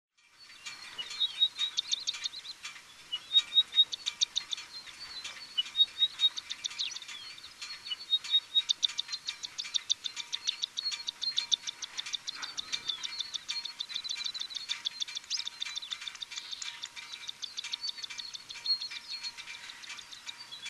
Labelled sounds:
Cloud Cisticola (Cisticola textrix)
- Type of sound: song
- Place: Wakkerstroom area, Kwazulu-Natal, South Africa
- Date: 2014-11-06 09:00